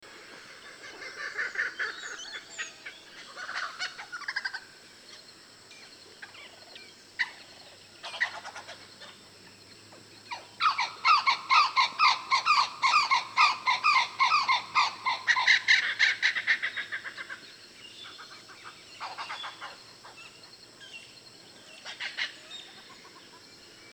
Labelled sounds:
Blue-winged Kookaburra (Dacelo leachii)
- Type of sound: call
- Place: Kingfisher Park Julatten, Atherton Tableland Qld, Australia
- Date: 2011-12-23 06:41